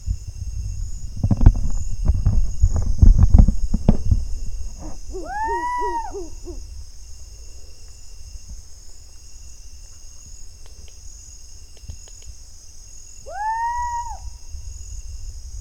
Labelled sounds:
Mottled Owl (Strix virgata)
- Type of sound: song